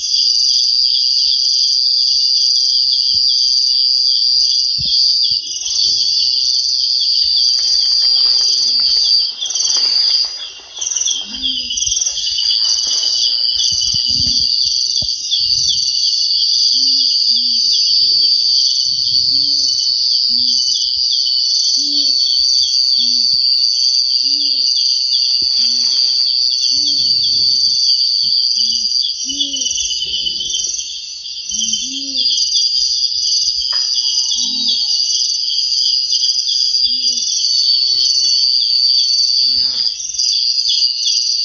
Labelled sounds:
Rufous Fishing Owl (Scotopelia ussheri)
- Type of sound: call